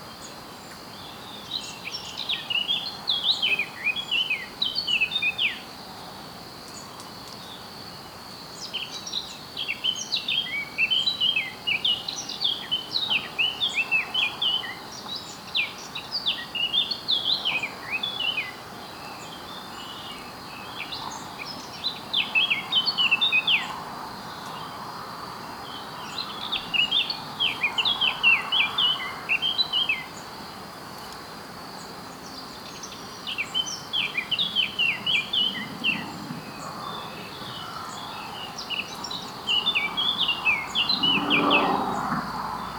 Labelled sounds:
Eurasian Blackcap (Sylvia atricapilla)
- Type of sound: song